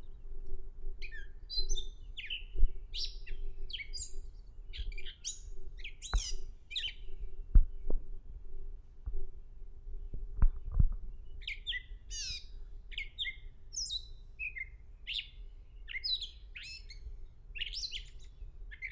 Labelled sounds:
Grey Catbird (Dumetella carolinensis)
- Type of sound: song